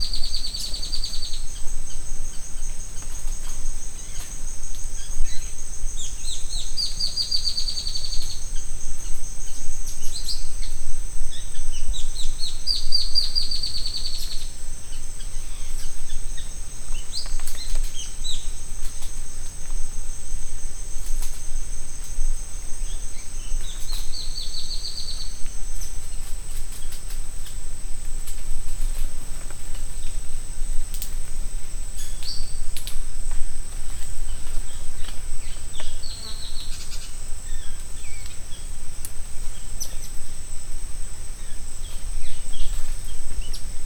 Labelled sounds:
Dot-winged Antwren (Microrhopias quixensis)
- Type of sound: song
- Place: Pipeline Road, Soberania National Park, Panama
- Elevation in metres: 70
- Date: 2018-10-17 09:20